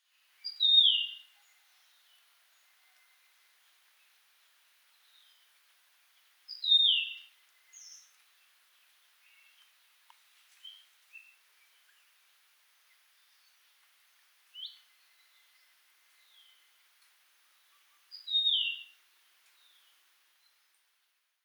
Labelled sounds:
Buff-breasted Babbler (Pellorneum tickelli)
- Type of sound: song
- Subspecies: fulvum
- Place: Pha Ngern valley and viewpoint, Vang Vieng, Vientiane Province, Laos
- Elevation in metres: 500
- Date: 2020-12-23 06:30